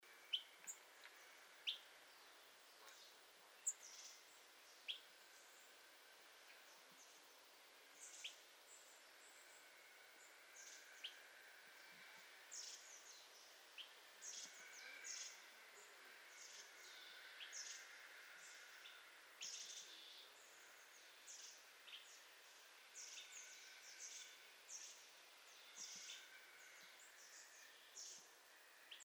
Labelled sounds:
Pine Flycatcher (Empidonax affinis)
- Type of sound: call
- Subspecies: pulverius
- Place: Cerro Cinco Millas, near Madera, Chihuahua, Mexico
- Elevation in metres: 2500
- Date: 2013-08-10 15:01